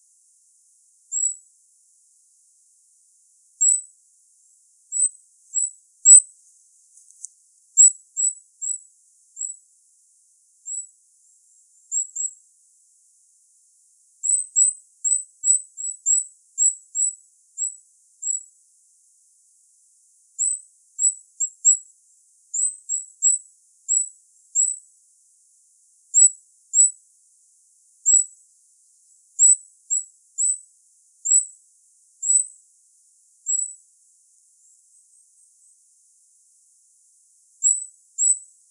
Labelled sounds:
Goldcrest (Regulus regulus)
- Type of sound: call